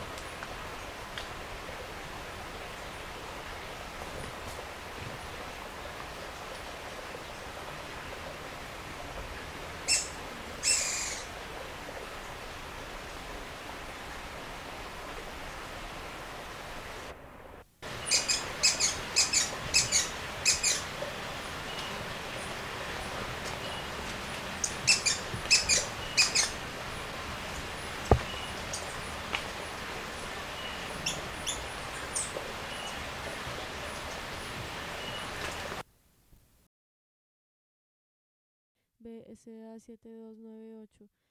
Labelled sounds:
Variegated Bristle Tyrant (Pogonotriccus poecilotis)